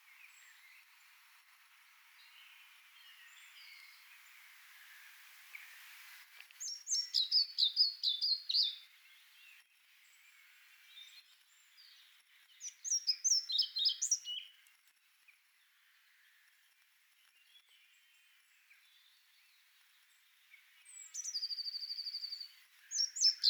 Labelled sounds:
European Pied Flycatcher (Ficedula hypoleuca)
- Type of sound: song
- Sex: male
- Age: adult
- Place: Great Britain (near Ty-nant), Conwy Principal Area, Wales, United Kingdom
- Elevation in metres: 280
- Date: 2021-05-18 09:00